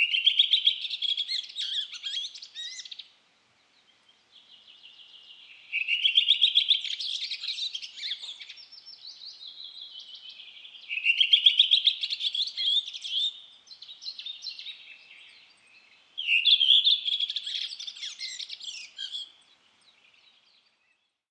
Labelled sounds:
Redwing (Turdus iliacus)
- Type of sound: song